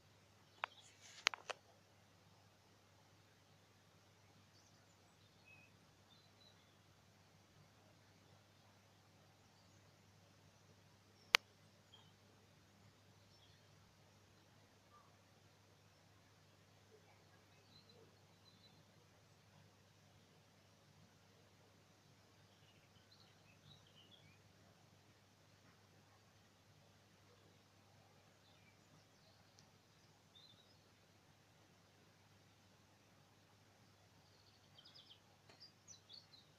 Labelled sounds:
Eurasian Wren (Troglodytes troglodytes)
- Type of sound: Female of strong song